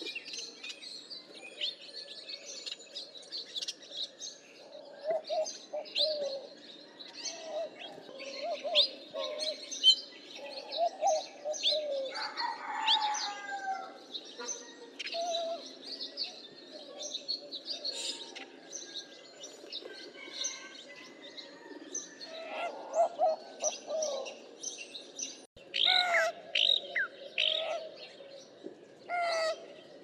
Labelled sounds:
White-winged Dove (Zenaida asiatica)